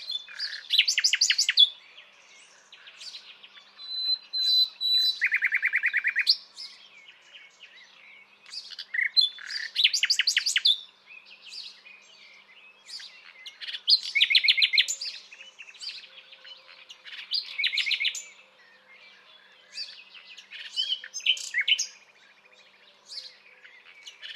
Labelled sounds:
Common Nightingale (Luscinia megarhynchos)
- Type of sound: song